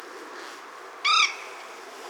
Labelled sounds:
Common Moorhen (Gallinula chloropus)
- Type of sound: call
- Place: Herblay, Val-d'Oise, Île-de-France, France
- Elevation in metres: 20
- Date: 2019-11-17 09:00